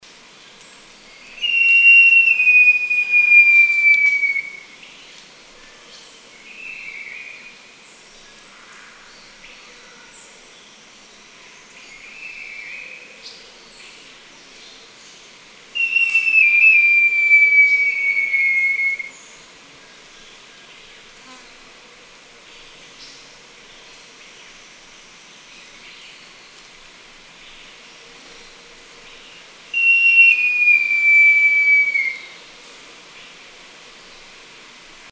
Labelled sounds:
Great Jacamar (Jacamerops aureus)
- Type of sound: canto
- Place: Parque Zoobotânico - Carajás, Parauapebas-PA, Pará, Brazil
- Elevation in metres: 650
- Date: 2017-04-03 16:05